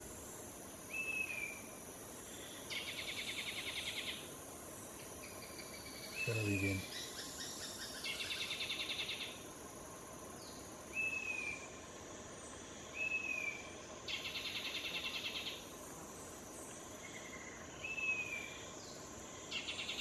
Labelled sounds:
Tawny-faced Gnatwren (Microbates cinereiventris)
- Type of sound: song
- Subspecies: hormotus
- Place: Vda/Nuevo mundo Orito, Putumayo, Colombia
- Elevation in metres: 1020
- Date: 2016-02-29 16:22